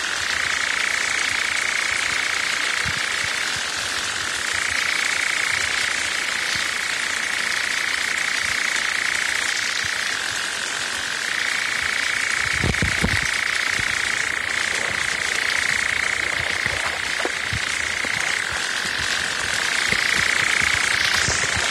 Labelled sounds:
European Nightjar (Caprimulgus europaeus)
- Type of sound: song